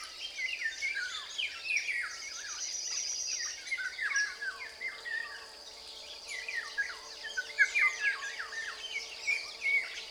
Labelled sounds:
Eurasian Golden Oriole (Oriolus oriolus)